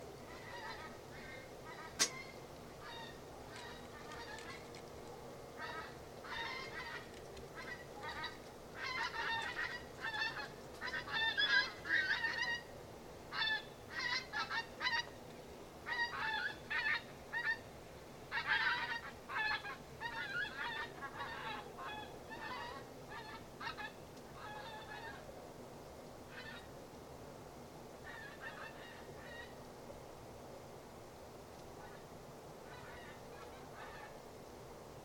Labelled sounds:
Pink-footed Goose (Anser brachyrhynchus)
- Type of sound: flight call, nocturnal flight call
- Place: Ireland (near Cork), Cork City, County Cork, Ireland
- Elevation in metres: 30
- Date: 2020-09-23 00:30
- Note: nocturnal flock, scarce bird in Cork but flocks reported migrating through Ireland yesterday